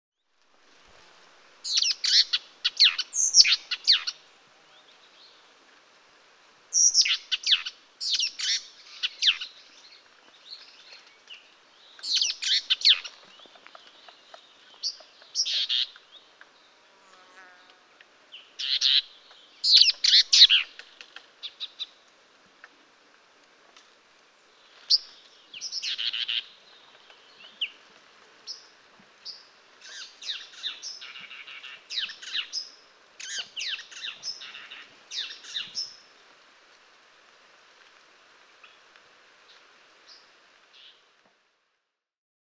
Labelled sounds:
Rufous-bellied Tit (Melaniparus rufiventris)
- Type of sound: song
- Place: Escarpment road, Northern Province, Zambia
- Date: 2016-09-15 09:00